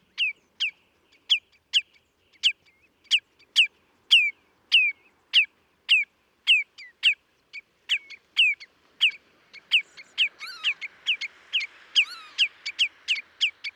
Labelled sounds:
Common Redshank (Tringa totanus)
- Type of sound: alarm call